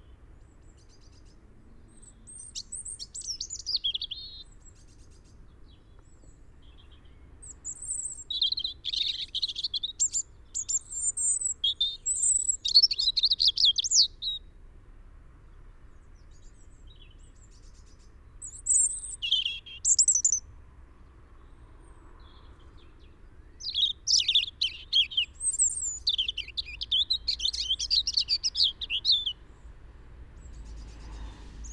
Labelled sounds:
European Robin (Erithacus rubecula)
- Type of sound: song